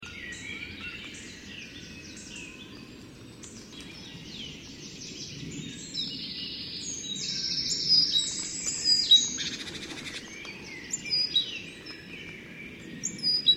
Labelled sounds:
Coal Tit (Periparus ater)
- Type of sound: call
- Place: Vaux-en-Bugey, Ain, Auvergne-Rhône-Alpes, France
- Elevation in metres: 600
- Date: 2018-04-12 08:00